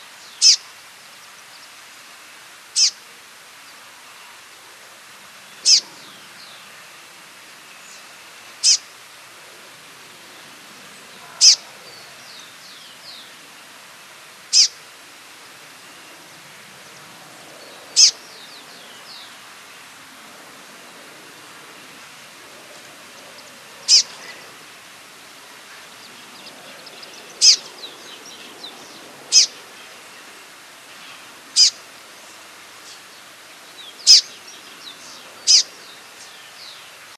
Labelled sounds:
Double-collared Seedeater (Sporophila caerulescens)
- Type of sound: call